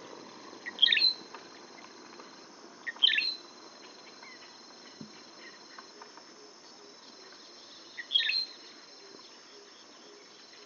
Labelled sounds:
Papyrus Yellow Warbler (Calamonastides gracilirostris)
- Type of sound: song